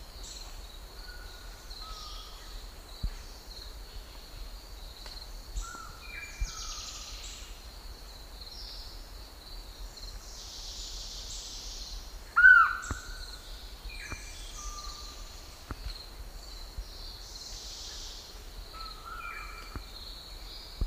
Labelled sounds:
Sao Tome Scops Owl (Otus hartlaubi)
- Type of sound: song